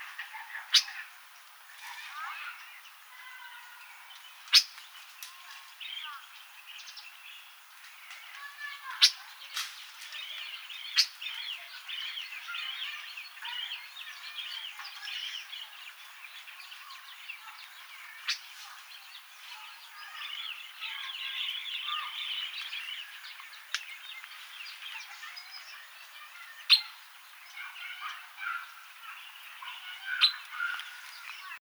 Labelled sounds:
Black-necked Weaver (Ploceus nigricollis)
- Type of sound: call